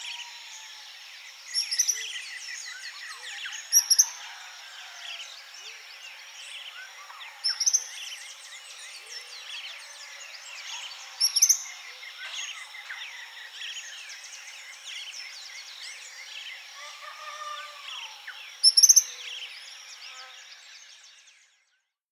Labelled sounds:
Tropical Kingbird (Tyrannus melancholicus)
- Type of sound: call, song
- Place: Mana Dulce, Cundinamarca, Colombia
- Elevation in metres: 380
- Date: 2020-03-21 06:00